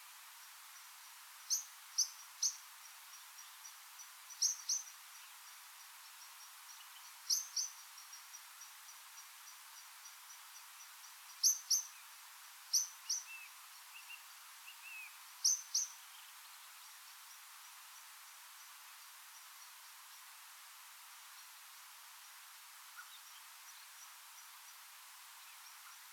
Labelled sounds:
Common Blackbird (Turdus merula)